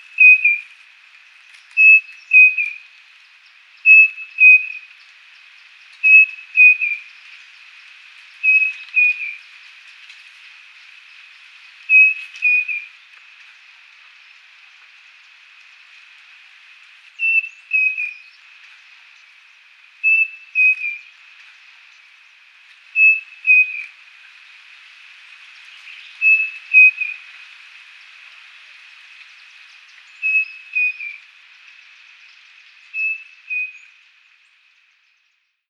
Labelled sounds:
Striped Kingfisher (Halcyon chelicuti)
- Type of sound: song